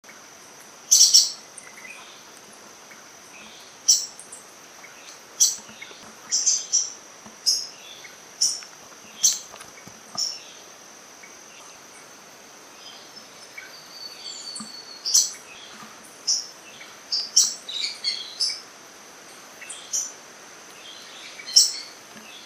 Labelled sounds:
Rufous-breasted Leaftosser (Sclerurus scansor)
- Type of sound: song
- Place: São Francisco de Paula, FLONA, Rio Grande do Sul, Brazil
- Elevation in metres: 900
- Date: 2018-03-05 10:28